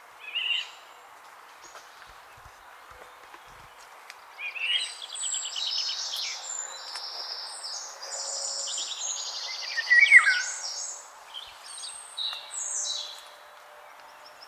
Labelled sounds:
Eurasian Golden Oriole (Oriolus oriolus)